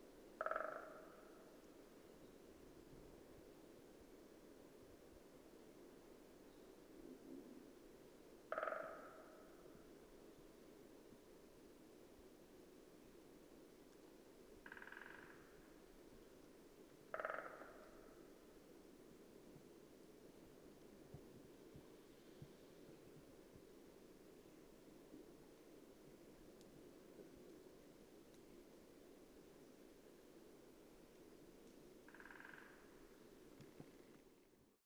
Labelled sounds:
Great Spotted Woodpecker (Dendrocopos major)
- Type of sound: drumming